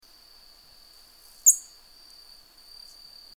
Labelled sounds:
Bronzy Inca (Coeligena coeligena)
- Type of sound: call
- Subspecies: obscura
- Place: Santa Cecilia track, above Paquisha, Zamora-Chinchipe, Ecuador
- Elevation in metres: 1800
- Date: 2011-08-08 10:00
- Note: natural vocalization; a single call from a bird flying overhead